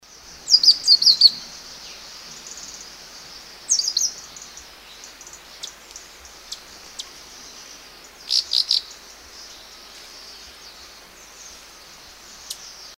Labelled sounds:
Rufous-vented Yuhina (Yuhina occipitalis)
- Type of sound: call
- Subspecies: occipitalis
- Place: Kori La, Mongar, Bhutan
- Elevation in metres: 2000
- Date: 2012-11-19 10:00
- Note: Contact calls from a large group moving through roadside brush. Loaded as Whiskered but once I found the photos from this site I noticed they were Rufous-vented hence the wrong MP3 tag